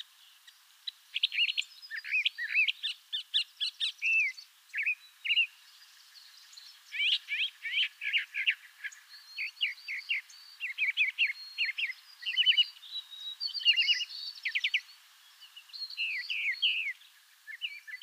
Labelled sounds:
Northern Mockingbird (Mimus polyglottos)
- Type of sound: song